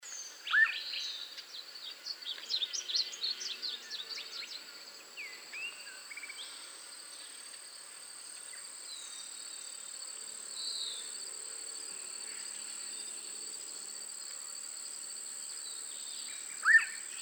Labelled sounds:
Elegant Quail (Callipepla douglasii)
- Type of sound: call, song
- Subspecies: bensoni
- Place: Road to Santa Rosa at km 243 on Hwy 16, Sonora, Mexico
- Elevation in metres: 900
- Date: 2013-08-17 07:16